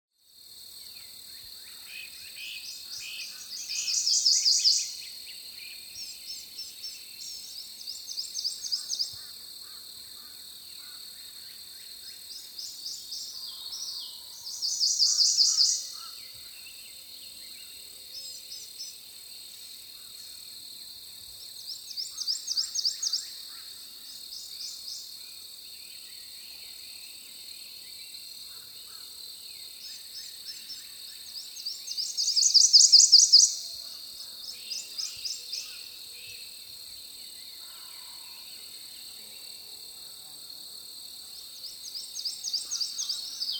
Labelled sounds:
Prothonotary Warbler (Protonotaria citrea)
- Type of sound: song
- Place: Apalachicola National Forest eastern section, Wakulla County, Florida, United States
- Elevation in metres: 20
- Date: 2012-04-15 18:40